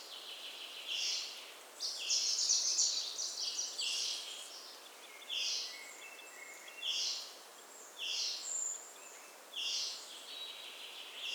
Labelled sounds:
Common Chaffinch (Fringilla coelebs)
- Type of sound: call